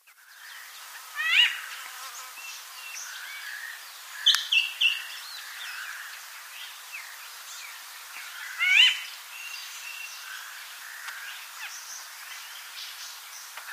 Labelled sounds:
Waller's Starling (Onychognathus walleri)
- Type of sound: call
- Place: Ndundulu, Udzungwa Mts, Iringa Region, Tanzania
- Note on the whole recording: Typical call - its is almost beging to sing. Could resemble the call of an Oriole_ Sequence repeated twice. Use high pass to filter out low mic noise